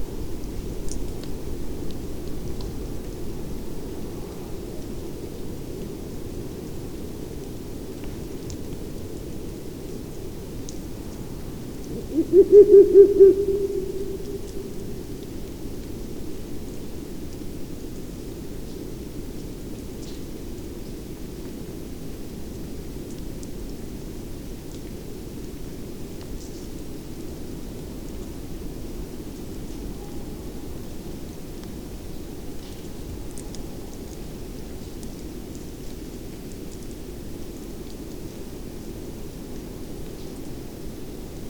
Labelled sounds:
Ural Owl (Strix uralensis)
- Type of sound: alarm call